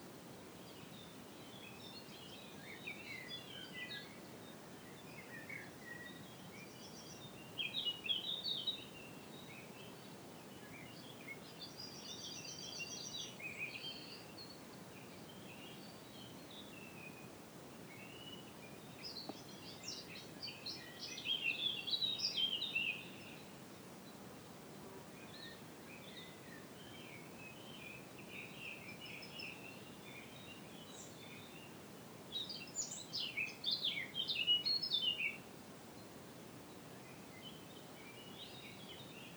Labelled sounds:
Eurasian Blackcap (Sylvia atricapilla)
- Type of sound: song